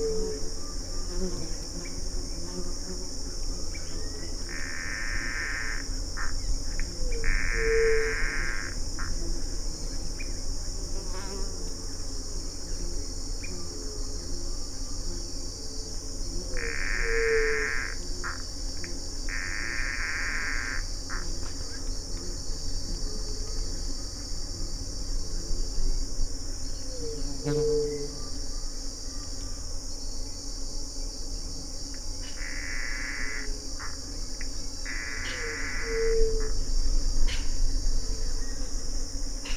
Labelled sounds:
Mato Grosso Antbird (Cercomacra melanaria)
- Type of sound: song